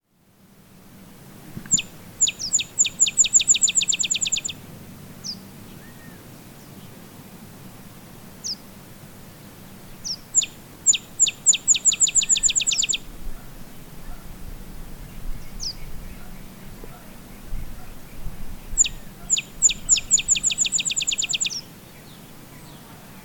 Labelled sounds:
Rufous-winged Sparrow (Peucaea carpalis)
- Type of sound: song
- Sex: male
- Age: adult
- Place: Road to Elephant Head, Pima County, Arizona, United States
- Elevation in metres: 1000
- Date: 2021-07-20 10:27
- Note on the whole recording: Singing from atop a mesquite in open mesquite woodland. High pass filtering added to mitigate noise from wind